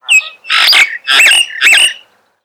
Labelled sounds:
Common Myna (Acridotheres tristis)
- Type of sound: call
- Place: Hartbeesfontein, Southern DC, North West, South Africa
- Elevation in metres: 1400
- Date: 2019-07-27 17:00
- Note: Bird calling from top of factory roof